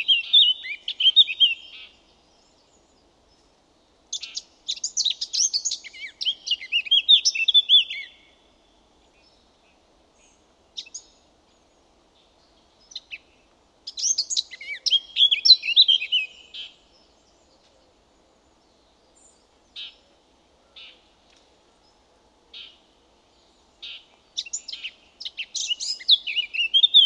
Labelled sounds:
Eurasian Blackcap (Sylvia atricapilla)
- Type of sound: song